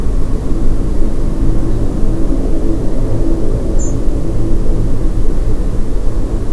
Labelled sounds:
Spotted Flycatcher (Muscicapa striata)
- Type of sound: nocturnal flight call
- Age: adult
- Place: Great Britain (near Shirley), West Midlands, England, United Kingdom
- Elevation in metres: 130
- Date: 2023-05-24 00:33
- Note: +5 gain applied to this recording of a migrating Spotted Flycatcher one of two recorded passing over a suburban garden in the early hours of the morning